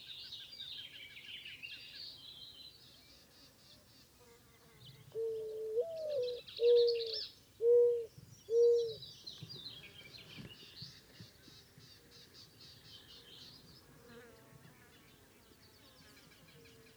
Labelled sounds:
Mourning Dove (Zenaida macroura)
- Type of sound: song